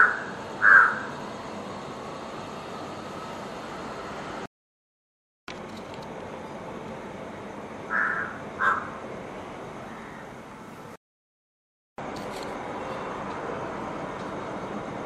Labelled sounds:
Large-billed Crow (Corvus macrorhynchos)